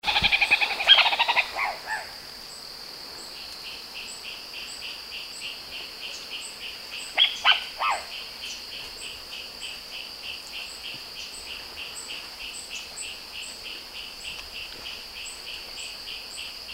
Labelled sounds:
Bannerman's Turaco (Tauraco bannermani)
- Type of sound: alarm call
- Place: Mount Oku, Bamenda Highlands, Cameroon
- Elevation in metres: 2350
- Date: 2012-04-05
- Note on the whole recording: Same pair of birds as XC98973, the rattle call at the beginning was given in flight across the gulley towards us and again as they flew through the forest in front of us. The 'wow' call was giving from a perched bird that dipped and waved back and forth turning to look back at us before dropping off the branch and down the gulley on the other side of us